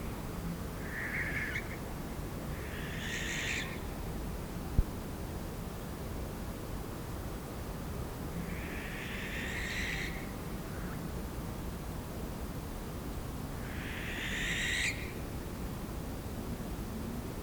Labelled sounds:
Western Barn Owl (Tyto alba)